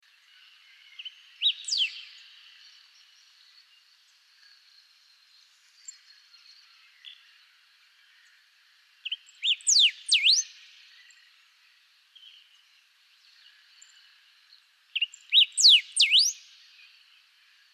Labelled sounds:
Golden-billed Saltator (Saltator aurantiirostris)
- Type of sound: song
- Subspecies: hellmayri
- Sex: male
- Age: adult
- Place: Reserva Paraba Frente Roja (Armonia), Departamento de Cochabamba, Bolivia
- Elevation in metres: 1500
- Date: 2021-11-22 14:21
- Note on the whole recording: interval altered at 1:13; different from recorded before